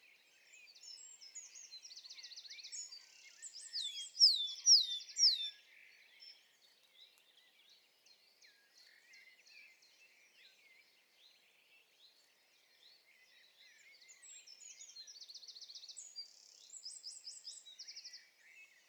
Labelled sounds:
Willow Tit (Poecile montanus)
- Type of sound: song
- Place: Condé-sur-l'Escaut, Nord, Nord-Pas-de-Calais Picardie, France
- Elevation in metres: 10
- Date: 2016-03-31 07:00